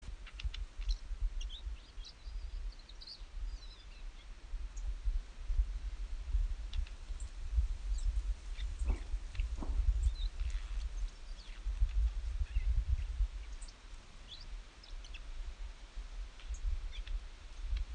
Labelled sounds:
Bluethroat (Luscinia svecica)
- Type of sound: subsong
- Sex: male
- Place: Uppsala, Uppsala län, Sweden
- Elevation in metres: 20
- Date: 2020-09-20 09:15